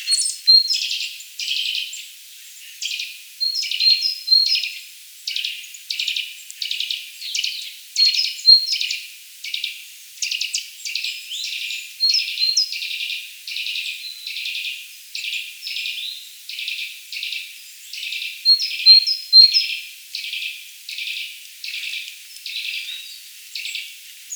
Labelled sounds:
Eurasian Nuthatch (Sitta europaea)
- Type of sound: call, song
- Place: Malzéville, Meurthe-et-Moselle, Grand Est, France
- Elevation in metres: 380
- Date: 2017-01-15 09:00